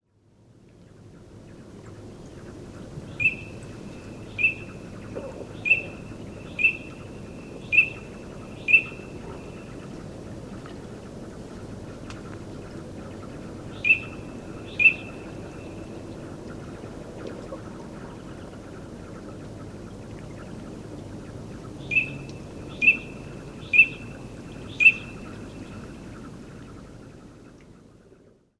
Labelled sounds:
Eurasian Teal (Anas crecca)
- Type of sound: song
- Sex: male
- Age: adult
- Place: Dalkarlsäng, Salem Municipality, Stockholms län, Sweden
- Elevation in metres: 40
- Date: 2020-05-30 00:30